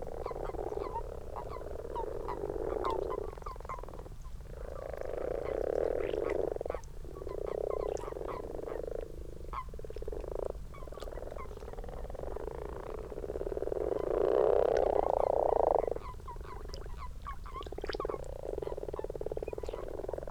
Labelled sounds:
Common Frog (Rana temporaria)
- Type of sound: advertisement call